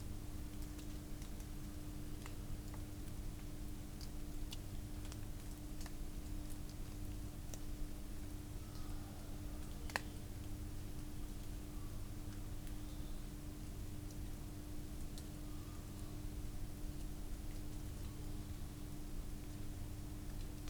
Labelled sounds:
Tawny Owl (Strix aluco)
- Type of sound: call